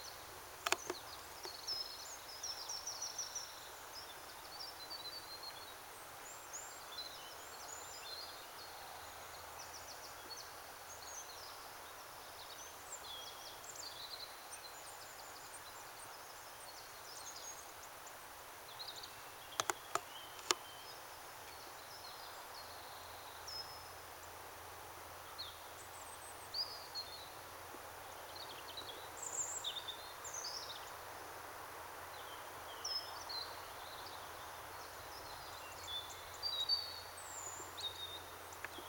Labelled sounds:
European Robin (Erithacus rubecula)
- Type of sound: song